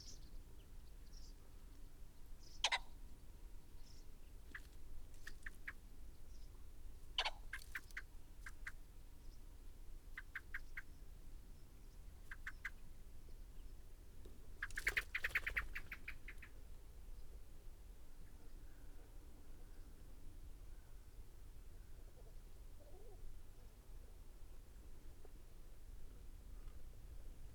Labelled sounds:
Common Pheasant (Phasianus colchicus)
- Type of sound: call